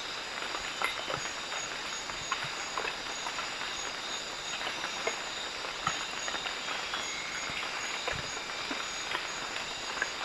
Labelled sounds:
Choco Screech Owl (Megascops centralis)
- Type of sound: song